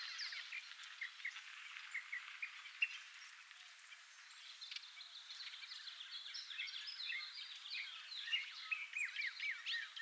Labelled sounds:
Northern Mockingbird (Mimus polyglottos)
- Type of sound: song